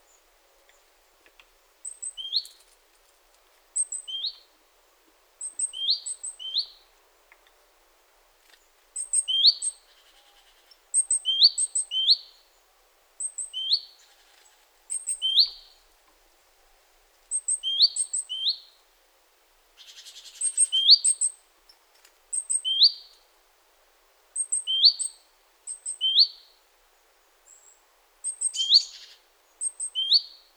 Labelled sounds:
Great Tit (Parus major)